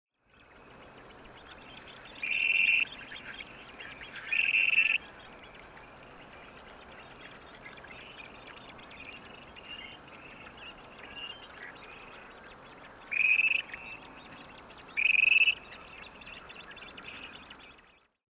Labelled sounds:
Clark's Grebe (Aechmophorus clarkii)
- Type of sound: song
- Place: Lake Balmorhea, Reeves, Texas, United States
- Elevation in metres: 950
- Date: 2018-02-17 08:46
- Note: many present with Western Grebes, ID'd by song